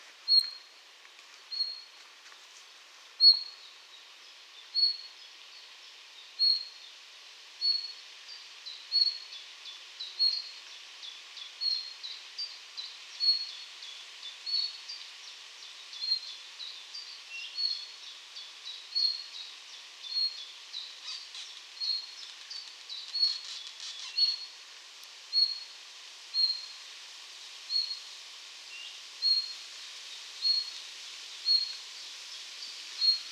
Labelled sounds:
Thrush Nightingale (Luscinia luscinia)
- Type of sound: call
- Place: Tähtvere Parish, Tartu maakond, Estonia
- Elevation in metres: 30
- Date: 2020-07-04 22:00